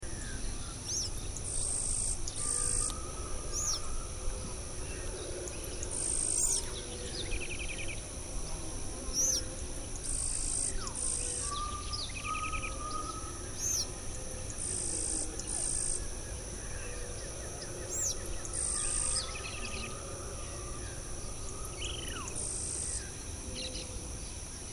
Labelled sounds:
Yellow-browed Sparrow (Ammodramus aurifrons)
- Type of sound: song
- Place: Tambopata National Reserve, Tambopata, Madre de Dios, Peru
- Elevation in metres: 220
- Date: 2014-11-04 15:00